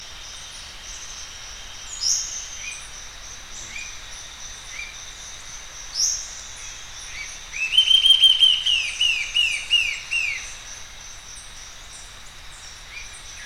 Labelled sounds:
Sibilant Sirystes (Sirystes sibilator)
- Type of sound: song
- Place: Boa Nova humid area, Bahia, Brazil
- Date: 2004-02-05 08:30
- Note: ID certainty 100%. (Archiv. tape 307 side B track 34 seq. D)